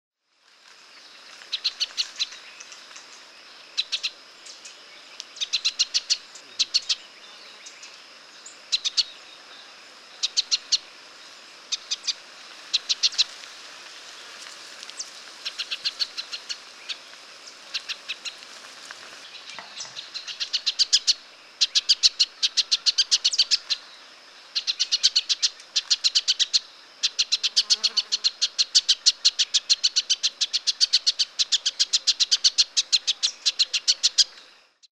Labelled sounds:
Amethyst Sunbird (Chalcomitra amethystina)
- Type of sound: call
- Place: Chiengi-Kaputa road, Luapula province, Zambia
- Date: 2016-09-20 07:30